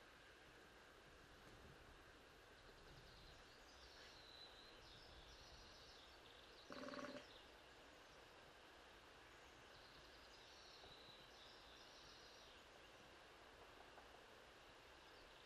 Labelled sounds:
Acorn Woodpecker (Melanerpes formicivorus)